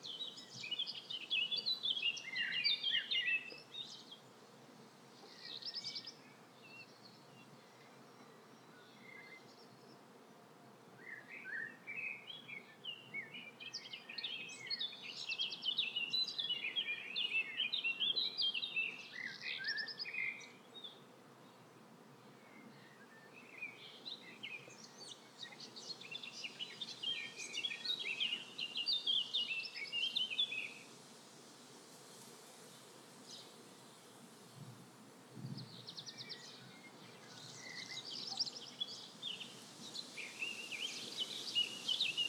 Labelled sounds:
Common Blackbird (Turdus merula)
- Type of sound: song